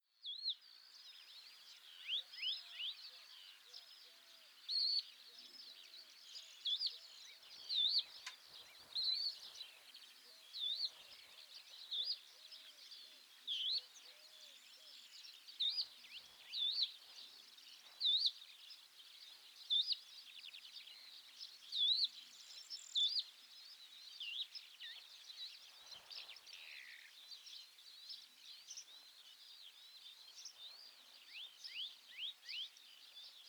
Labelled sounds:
Crested Lark (Galerida cristata)
- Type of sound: call, imitation, song
- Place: Gmina Jutrosin (near Szkaradowo), rawicki, wielkopolskie, Poland
- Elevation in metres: 100
- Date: 2019-06-16 07:55
- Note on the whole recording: Countryside area, bird sitting on a wire. Some mimicry, for example: Anser anser 00:55, Fringilla montifringilla 01:16, Fringilla coelebs 01:23, Delichon urbicum 01:46, Carduelis carduelis 01:47, Anthus pratensis 00:44. High pass filter, ZOOM H1n